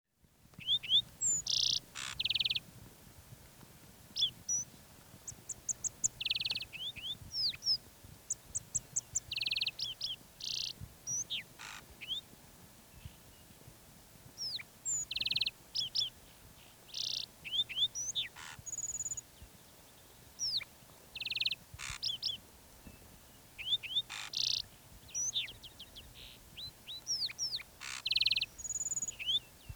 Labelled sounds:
Lark Sparrow (Chondestes grammacus)
- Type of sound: song
- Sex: male
- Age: adult
- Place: Princeton, Harney County, Oregon, United States
- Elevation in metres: 1300
- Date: 1990-05-08 07:00
- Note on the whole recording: Sennheiser stereo mics with Marantz tape deck